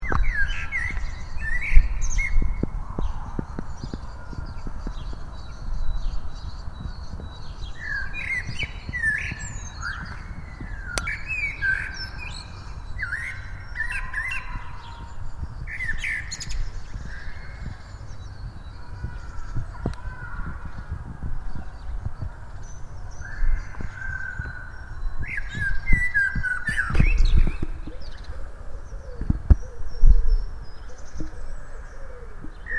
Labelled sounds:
Common Blackbird (Turdus merula)
- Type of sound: song
- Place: Göttingen (Bovenden), Niedersachsen, Germany
- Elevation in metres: 160
- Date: 2018-04-08 16:30